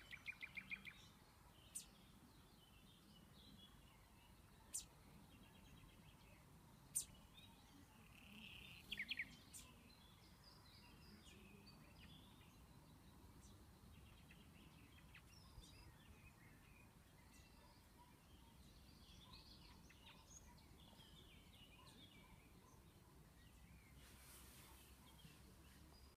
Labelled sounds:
Common Nightingale (Luscinia megarhynchos)
- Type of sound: song